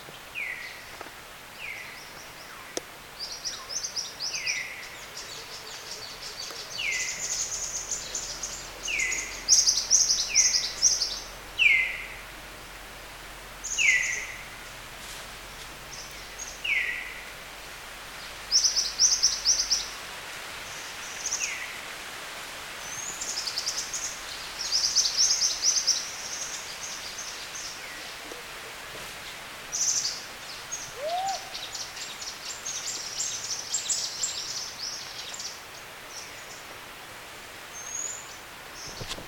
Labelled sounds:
Bar-winged Flycatcher-shrike (Hemipus picatus)
- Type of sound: song